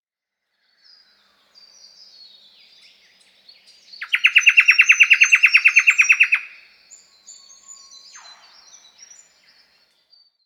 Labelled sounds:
Lewin's Honeyeater (Meliphaga lewinii)
- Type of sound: song
- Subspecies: lewinii
- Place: Benarkin State Forest, Queensland, Australia
- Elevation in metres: 360
- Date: 2018-09-12 07:30